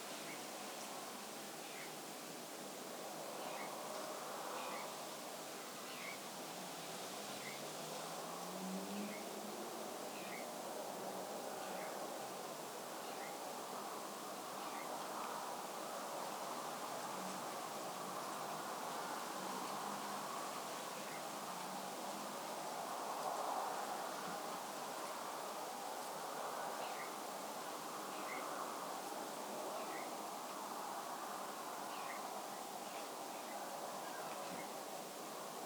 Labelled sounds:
Sandwich Tern (Thalasseus sandvicensis)